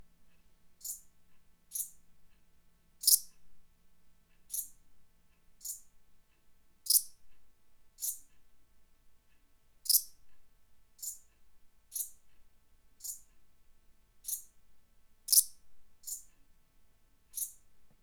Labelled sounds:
Psorodonotus specularis
- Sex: male
- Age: adult
- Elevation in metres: 1816
- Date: 2006-08-18 09:21
- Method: studio recording
- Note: original filename: PSSP0601.wav, Aufnahmentfernung 20 cm; Tier in Gazekäfig, von ventral